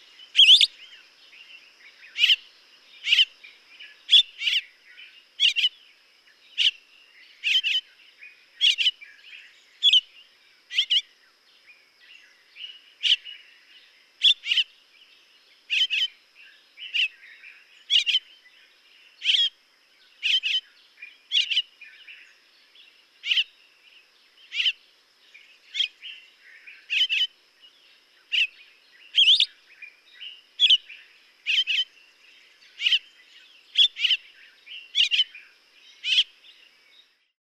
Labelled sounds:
Violet-backed Starling (Cinnyricinclus leucogaster)
- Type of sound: song